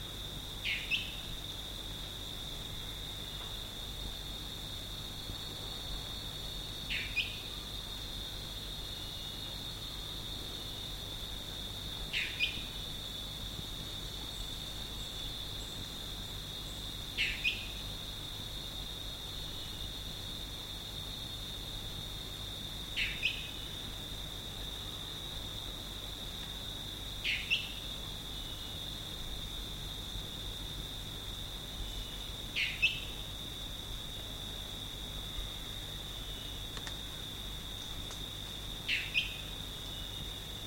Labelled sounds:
Dwarf Tyrant-Manakin (Tyranneutes stolzmanni)
- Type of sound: song